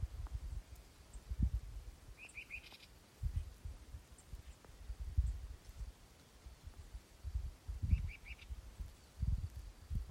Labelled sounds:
Streak-breasted Scimitar Babbler (Pomatorhinus ruficollis)
- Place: Shangrao Shi, Jiangxi Sheng, China
- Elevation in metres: 70
- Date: 2021-02-18 10:00